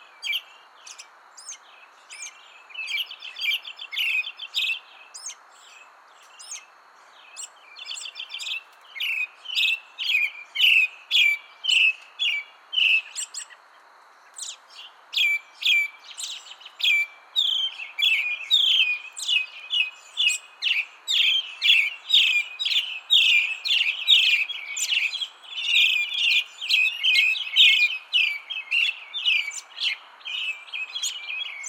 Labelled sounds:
American Robin (Turdus migratorius)